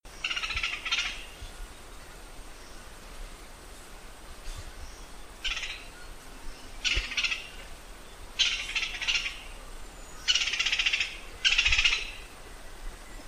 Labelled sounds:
Bay Woodpecker (Blythipicus pyrrhotis)
- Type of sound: alarm call, call
- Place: Yongkola, Bhutan
- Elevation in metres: 1900
- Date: 2014-04-13 11:00